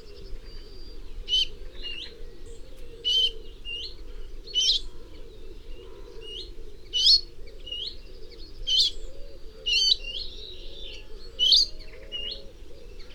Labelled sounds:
Willow Warbler (Phylloscopus trochilus)
- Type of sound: call